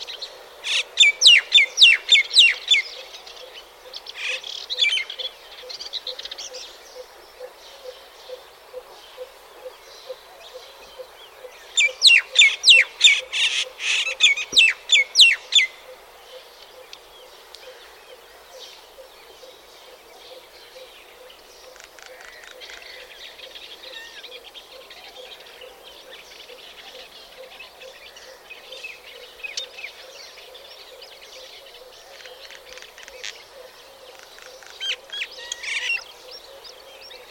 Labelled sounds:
Common Myna (Acridotheres tristis)
- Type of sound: song
- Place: Corbett NP, Uttaranchal, India
- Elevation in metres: 600